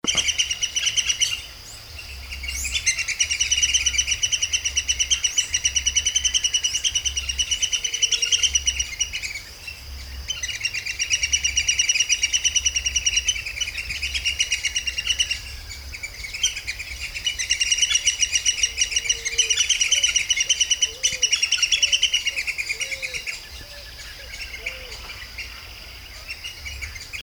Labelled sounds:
Black-bellied Whistling Duck (Dendrocygna autumnalis)
- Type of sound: call
- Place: Reserva Ecológica de Guapi Açu (REGUA), RJ, Brazil
- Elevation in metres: 30
- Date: 2017-10-29 07:30
- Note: Multiple individuals that had just flown into the top of a large tree near manicured lawn and wetland, about 40ft above me